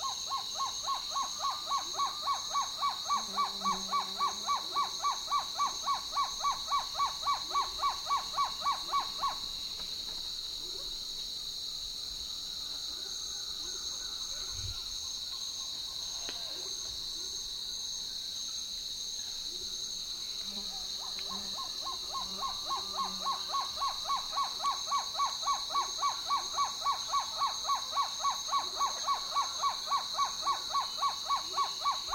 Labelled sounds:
Green-backed Trogon (Trogon viridis)